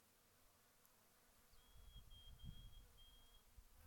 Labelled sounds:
Pied Honeyeater (Certhionyx variegatus)
- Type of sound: call
- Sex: male
- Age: adult
- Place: Reynoldson Reserve (near Kondut), Shire of Wongan-Ballidu, Western Australia, Australia
- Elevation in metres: 300
- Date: 2021-09-28 09:30
- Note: High-pass filter run in Audacity to remove background noise. An adult male individual calling. Weather clear (cloud cover <10%) and cool